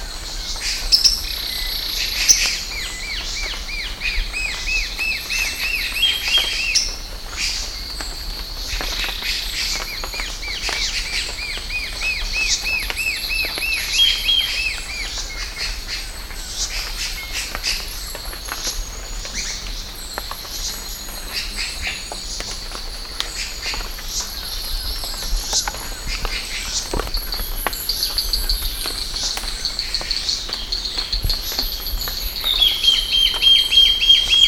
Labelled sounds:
Rufous-breasted Leaftosser (Sclerurus scansor)
- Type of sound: song